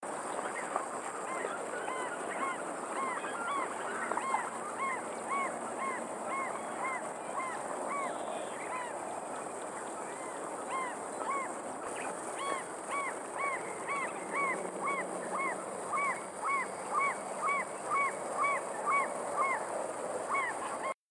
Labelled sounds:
African Jacana (Actophilornis africanus)
- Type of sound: call
- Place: Katima Mulilo, Zambezi Region, Namibia
- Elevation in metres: 950
- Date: 2016-12-13 07:30
- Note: Bird heard calling from some reeds in a shallow pond of a sewage works